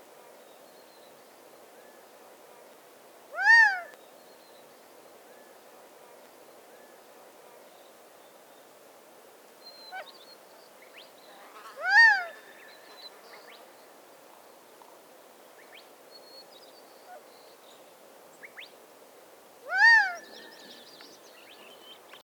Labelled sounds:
Gambel's Quail (Callipepla gambelii)
- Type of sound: call